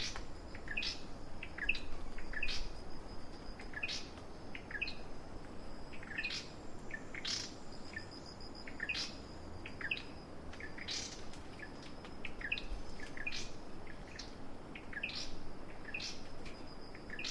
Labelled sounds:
Grey-breasted Wood Wren (Henicorhina leucophrys)
- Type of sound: call